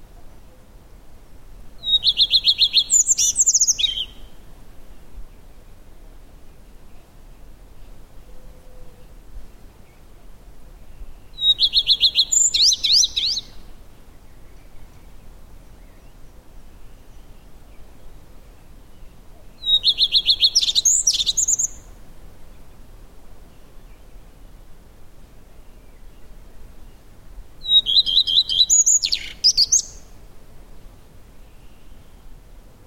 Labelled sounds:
Common Redstart (Phoenicurus phoenicurus)
- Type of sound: song